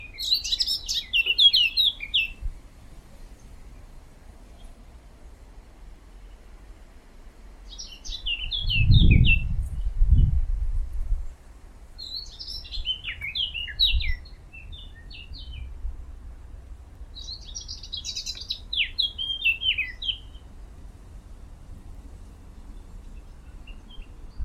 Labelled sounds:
Eurasian Blackcap (Sylvia atricapilla)
- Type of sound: song
- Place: Estuário do Âncora, Caminha, Viana do Castelo, Portugal
- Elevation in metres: 0
- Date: 2023-07-13 18:17